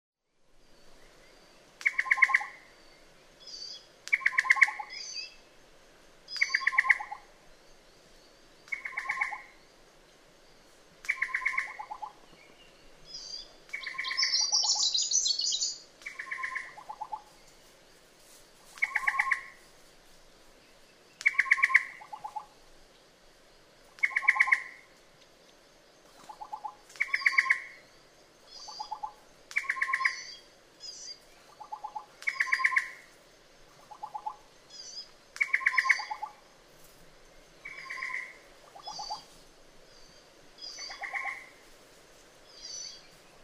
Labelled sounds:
Rufous Vanga (Schetba rufa)
- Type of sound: song
- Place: Ankarafantsika NP, Mahajanga, Madagascar
- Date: 2012-10-10 07:00
- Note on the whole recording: Calls of 2 birds